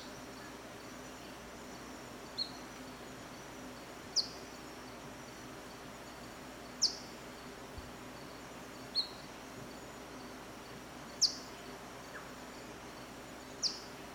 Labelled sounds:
Mistletoebird (Dicaeum hirundinaceum)
- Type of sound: call